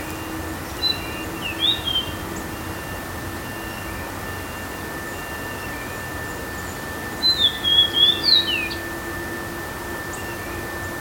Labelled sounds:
Red Fox Sparrow (Passerella iliaca)
- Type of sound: subsong
- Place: Hawk Rise Sanctuary (near Linden), Union County, New Jersey, United States
- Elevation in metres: 0
- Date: 2020-01-21 07:00
- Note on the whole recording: Hard Wood Forest